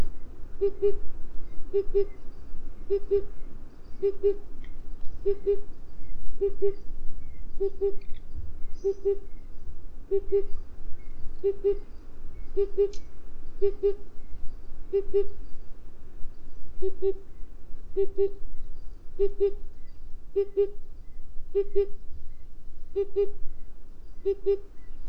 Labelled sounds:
Oriental Cuckoo (Cuculus optatus)
- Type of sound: song
- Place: Lamaiin Hiid, Saixan-Ovoo, Dundgovi, Mongolia
- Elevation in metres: 1300
- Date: 2023-05-27 06:31